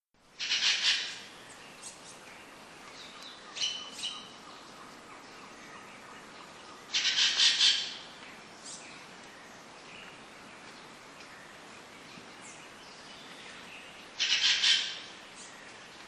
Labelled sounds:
Scaly-headed Parrot (Pionus maximiliani)
- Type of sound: call, song
- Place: Estrada da Fazenda, Ubatuba, São Paulo, Brazil
- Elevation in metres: 10
- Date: 2017-08-26 07:27